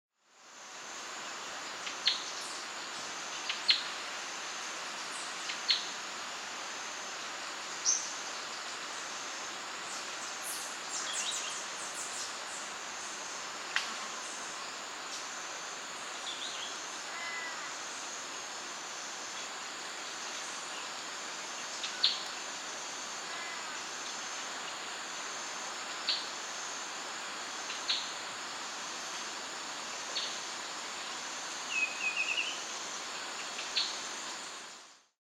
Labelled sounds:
Guianan Tyrannulet (Zimmerius acer)
- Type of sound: call
- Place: Brownsberg, Brokopondo, Suriname
- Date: 2014-03-18 08:30